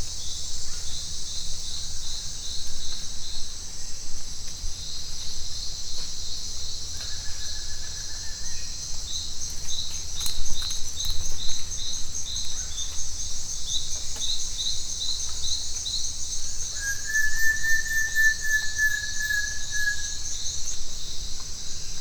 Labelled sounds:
Streak-chested Antpitta (Hylopezus perspicillatus)
- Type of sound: song